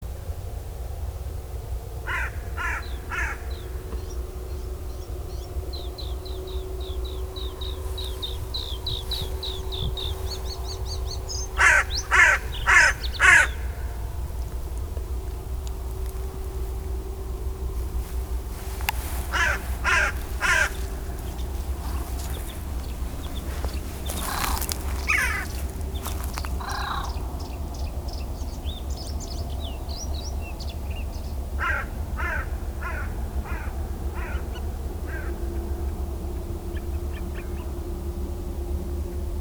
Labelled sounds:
Hooded Crow (Corvus cornix)
- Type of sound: call
- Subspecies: sharpii
- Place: Khromtau District, Aktobe, Kazakhstan
- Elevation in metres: 260
- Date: 2014-04-27 20:00